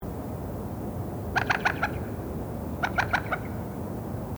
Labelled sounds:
Common Moorhen (Gallinula chloropus)
- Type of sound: call, flight call, nocturnal flight call
- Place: Driel, Ausemsstraat (near Driel), Overbetuwe, Gelderland, Netherlands
- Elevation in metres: 10
- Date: 2021-03-26 00:15